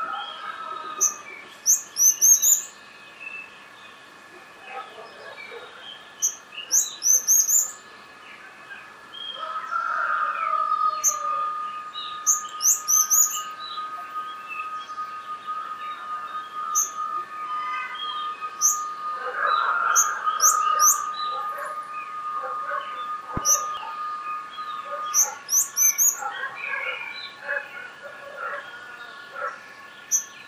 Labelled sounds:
Crowned Slaty Flycatcher (Griseotyrannus aurantioatrocristatus)
- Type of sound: song